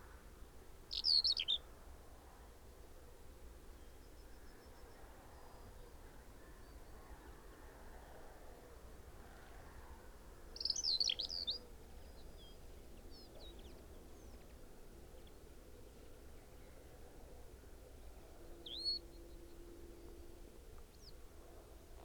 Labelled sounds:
Eurasian Skylark (Alauda arvensis)
- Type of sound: song